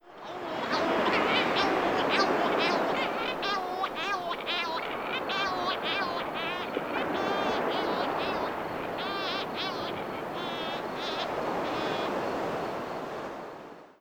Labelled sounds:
Cory's Shearwater (Calonectris borealis)
- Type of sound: flight call
- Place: Povoação, São Miguel, Açores, Portugal
- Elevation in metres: 1
- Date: 2015-07-06 23:30